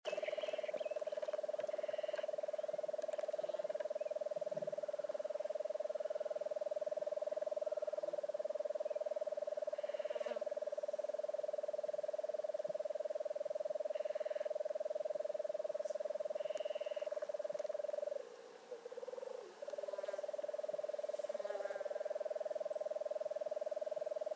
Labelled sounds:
Lesser Nighthawk (Chordeiles acutipennis)
- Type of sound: song
- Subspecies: texensis
- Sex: male
- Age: adult
- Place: Whitewater Draw WA, near McNeal, Cochise Co, Arizona, United States
- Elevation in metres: 1200
- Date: 2020-04-29 18:48
- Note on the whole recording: 2nd in a series of recordings